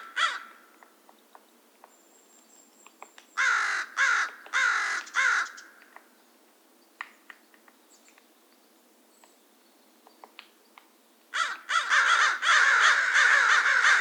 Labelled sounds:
American Crow (Corvus brachyrhynchos)
- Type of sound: call